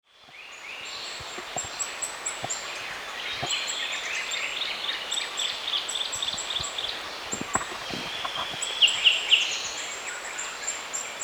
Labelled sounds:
Turner's Eremomela (Eremomela turneri)
- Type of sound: call
- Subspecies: turneri
- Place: Main Road, Kakamega Forest, Kenya
- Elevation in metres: 1600
- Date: 2018-11-11 15:30